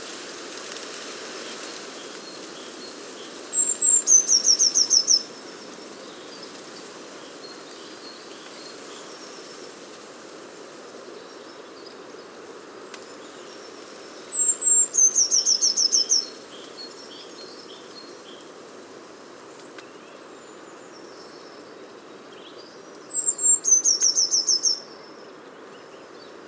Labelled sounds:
Eurasian Blue Tit (Cyanistes caeruleus)
- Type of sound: song